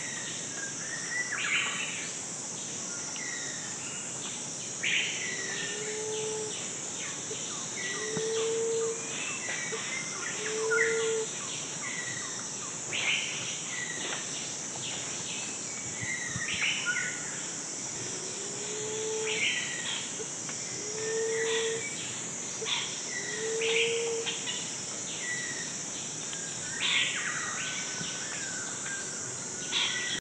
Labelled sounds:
Common Emerald Dove (Chalcophaps indica)
- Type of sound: song